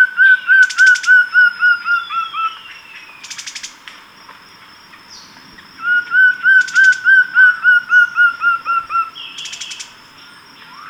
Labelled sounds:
Plumbeous Antvireo (Dysithamnus plumbeus)
- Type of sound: song